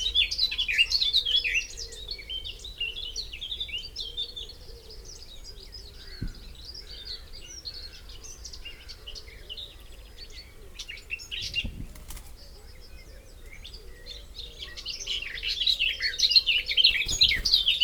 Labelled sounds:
Garden Warbler (Sylvia borin)
- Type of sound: song